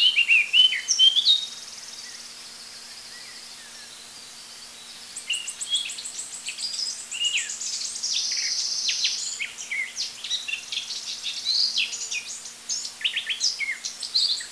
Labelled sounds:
Eurasian Blackcap (Sylvia atricapilla)
- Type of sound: song